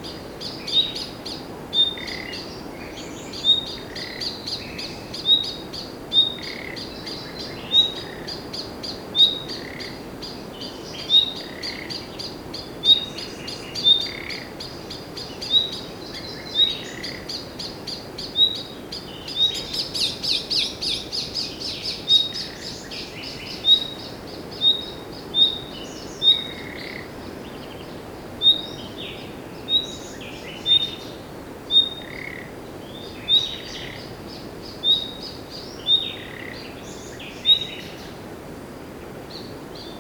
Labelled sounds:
Common Nightingale (Luscinia megarhynchos)